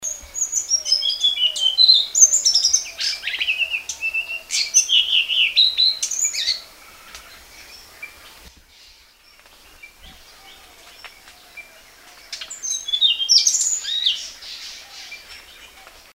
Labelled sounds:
Pale-chinned Blue Flycatcher (Cyornis poliogenys)
- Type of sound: song
- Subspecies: poliogenys
- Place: Tea plantation, Golaghat, Assam, India
- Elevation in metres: 80
- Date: 2012-11-25 16:30